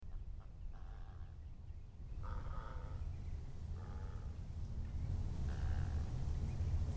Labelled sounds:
Great Egret (Ardea alba)
- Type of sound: call
- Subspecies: modesta
- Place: Serangan island (south), Bali, Indonesia
- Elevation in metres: 0
- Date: 2016-09-30 10:00